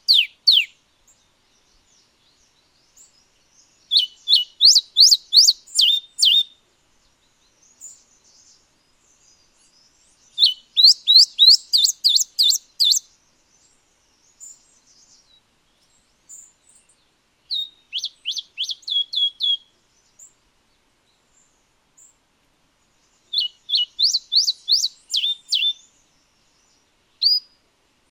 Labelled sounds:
White-rimmed Brushfinch (Atlapetes leucopis)
- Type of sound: song